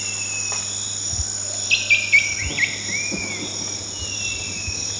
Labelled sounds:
Elegant Woodcreeper (Xiphorhynchus elegans)
- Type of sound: song
- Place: Cocha Cashu Biological Station, Manu National Park, Peru
- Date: 2001-09-27
- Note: single descending song. Habitat: Evergreen lowland forest, Flood plain forest. Ref: CC11B155